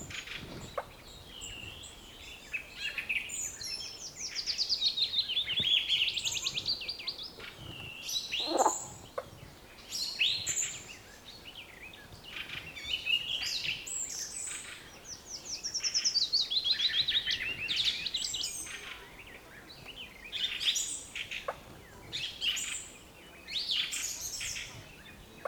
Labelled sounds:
Song Thrush (Turdus philomelos)
- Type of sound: song